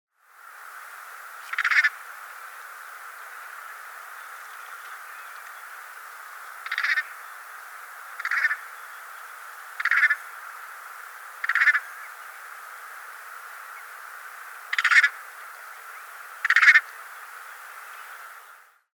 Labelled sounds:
Brant Goose (Branta bernicla)
- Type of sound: call
- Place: Fiesta Island, San Diego, California, United States
- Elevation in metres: 0
- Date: 2012-11-25 09:23
- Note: in the bay